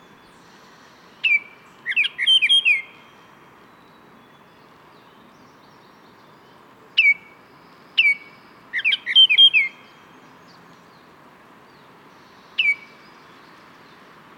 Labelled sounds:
Baltimore Oriole (Icterus galbula)
- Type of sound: song
- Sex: male
- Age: adult
- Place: Cow Path Lane, Hollis, Hillsborough County, New Hampshire, United States
- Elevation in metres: 90
- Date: 2021-05-12 05:30